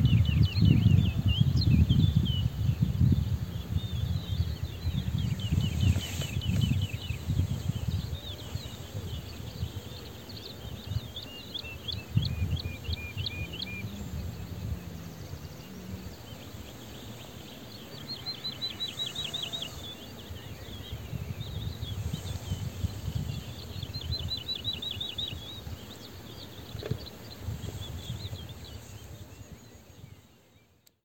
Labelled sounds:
Woodlark (Lullula arborea)
- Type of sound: song